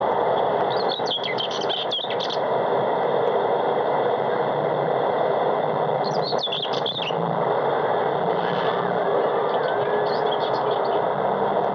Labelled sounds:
Common Whitethroat (Curruca communis)
- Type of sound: song
- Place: Cheboksary, Russian Federation
- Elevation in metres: 140
- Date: 1991-06-17